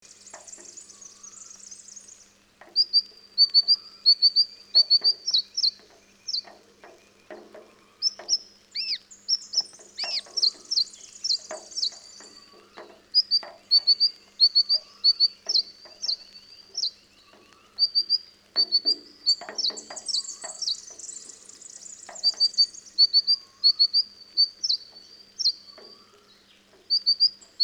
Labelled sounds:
White-throated Honeyeater (Melithreptus albogularis)
- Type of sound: song
- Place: Benaraby, Queensland, Australia
- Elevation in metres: 50
- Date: 2011-10-27 05:00